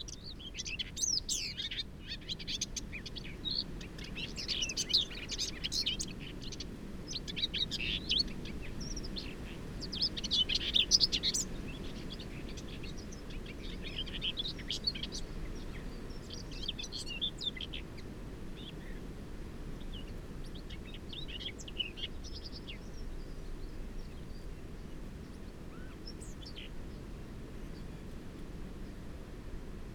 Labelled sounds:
Common Whitethroat (Curruca communis)
- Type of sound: song